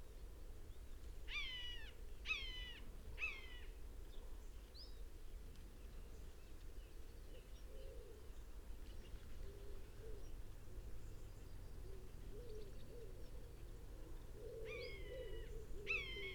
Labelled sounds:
Common Buzzard (Buteo buteo)